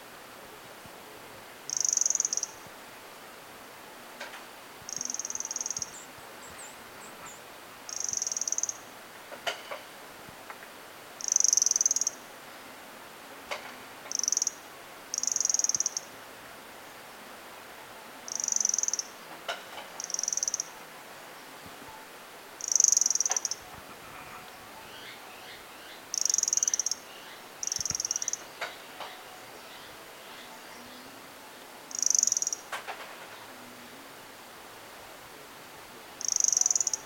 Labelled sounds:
Blue-fronted Redstart (Phoenicurus frontalis)
- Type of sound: call
- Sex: female
- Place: Bompu Camp Eagles Nest at 1950 m, India
- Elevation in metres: 1900
- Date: 2017-03-06 14:00
- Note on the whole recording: One female in open area at the camp